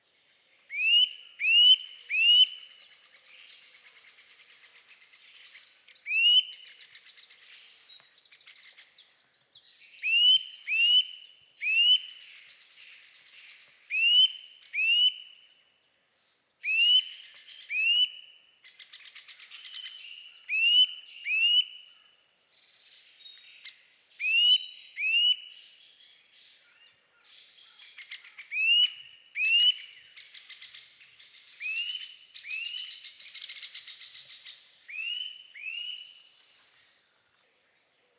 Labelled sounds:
Eurasian Nuthatch (Sitta europaea)
- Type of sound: call
- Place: Chassey, Côte-d'Or, Bourgogne-Franche-Comté, France
- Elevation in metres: 340
- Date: 2023-03-28 09:00
- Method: in the hand